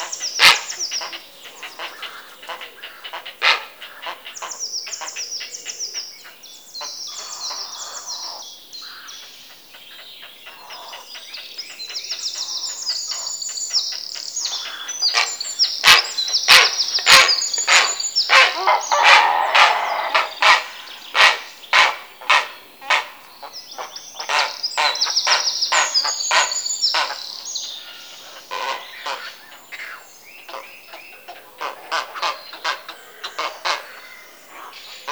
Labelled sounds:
Grey Heron (Ardea cinerea)